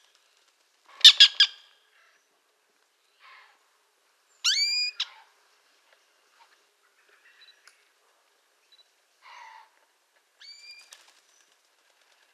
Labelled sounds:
Eared Quetzal (Euptilotis neoxenus)
- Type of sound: call